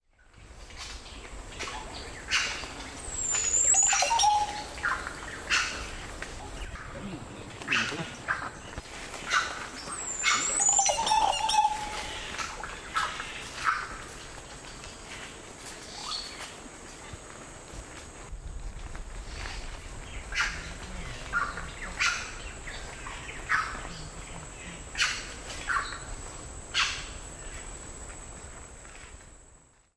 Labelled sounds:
Green Oropendola (Psarocolius viridis)
- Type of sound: call, song
- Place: Rio Grande forest reserve, Bolívar, Venezuela
- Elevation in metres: 160
- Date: 2009-12-20 00:00